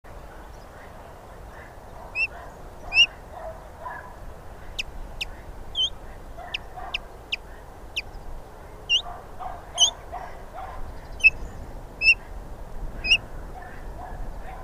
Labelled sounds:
Black-winged Kite (Elanus caeruleus)
- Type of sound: call, flight call
- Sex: female, male
- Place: espartinas, sevilla, andalucía, Spain
- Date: 2017-01-13